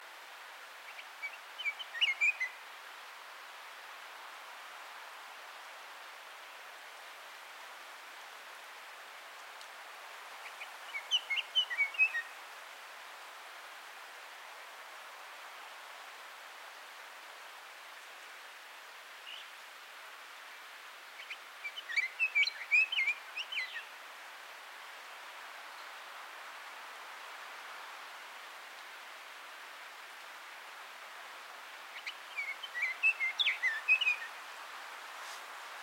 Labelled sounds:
Scott's Oriole (Icterus parisorum)
- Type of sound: song
- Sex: female
- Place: Cave Creek, Chiricahua Mountains, Cochise County, Arizona, United States
- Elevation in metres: 1600
- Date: 2013-05-03 9:00
- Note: Female song from vicinity of Sunny Flat Campground